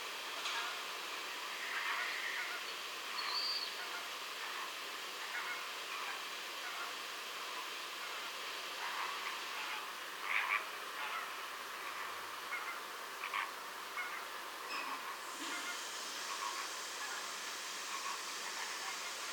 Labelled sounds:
Greater Flamingo (Phoenicopterus roseus)
- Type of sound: nocturnal flight call